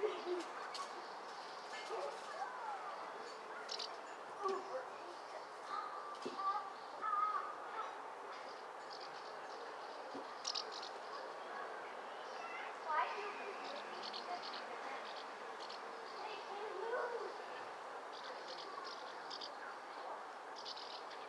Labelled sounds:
Common House Martin (Delichon urbicum)
- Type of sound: flight call